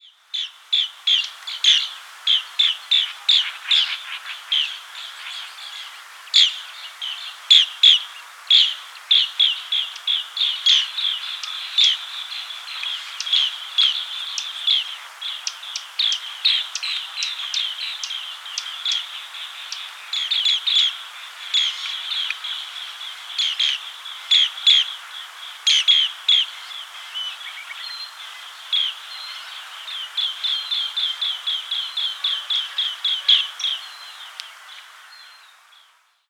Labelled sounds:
Asian Green Bee-eater (Merops orientalis)
- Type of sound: flight call
- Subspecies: ferrugeiceps
- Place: Nyaung-U, Mandalay Region, Myanmar
- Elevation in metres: 70
- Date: 2019-11-19 11:18